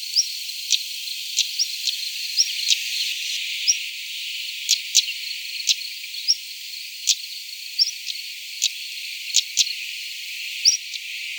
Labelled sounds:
European Stonechat (Saxicola rubicola)
- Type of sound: call
- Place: Sauvagnon, Pyrénées-Atlantiques, Aquitaine, France
- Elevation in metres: 190
- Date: 2012-05-12 11:30